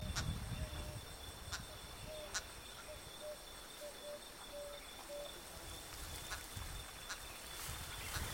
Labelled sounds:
Green Wood Hoopoe (Phoeniculus purpureus)
- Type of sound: call
- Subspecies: senegalensis
- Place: Station scientifique de Lamto, Ivory Coast
- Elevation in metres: 80
- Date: 2016-11-20 10:00